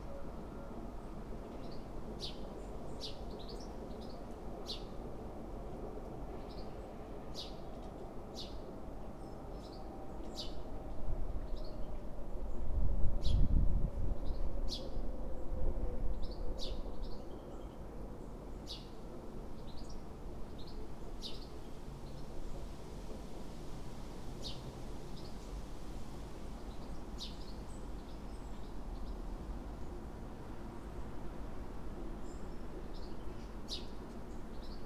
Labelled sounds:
House Sparrow (Passer domesticus)
- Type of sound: call